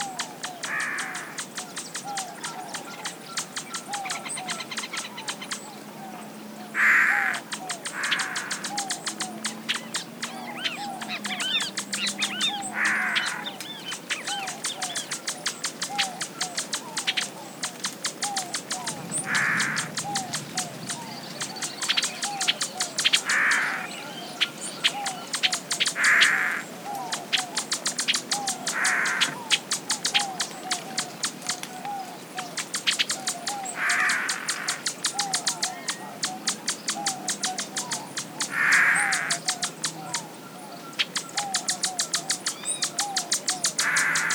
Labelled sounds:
Barred Antshrike (Thamnophilus doliatus)
- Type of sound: song